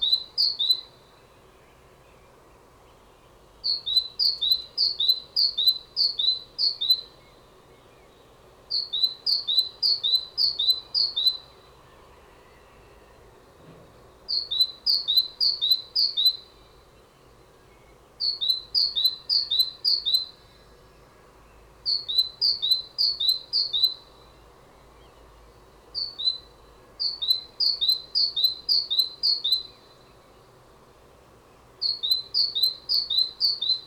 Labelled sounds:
Great Tit (Parus major)
- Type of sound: call